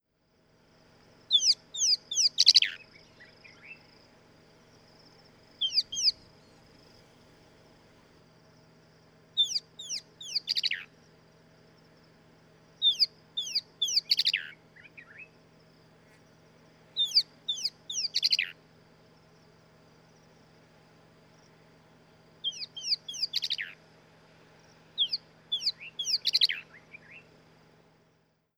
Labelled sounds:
Rattling Cisticola (Cisticola chiniana)
- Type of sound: song
- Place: Hluhluwe-iMfolozi Park, South Africa
- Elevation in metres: 280
- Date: 2017-03-09 09:58